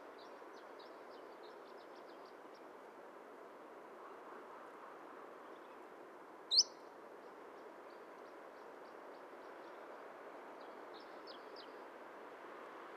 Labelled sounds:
Canary Islands Chiffchaff (Phylloscopus canariensis)